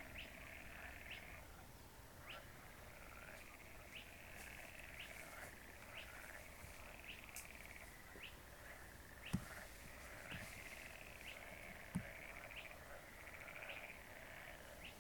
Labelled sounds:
Spotted Crake (Porzana porzana)
- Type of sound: song